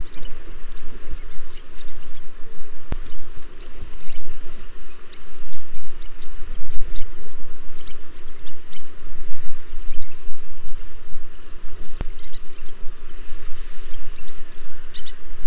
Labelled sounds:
Sanderling (Calidris alba)
- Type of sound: call
- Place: Tacumshin Lake (East End), County Wexford, Ireland
- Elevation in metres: 0
- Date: 2022-06-07 10:30
- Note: Feeding flock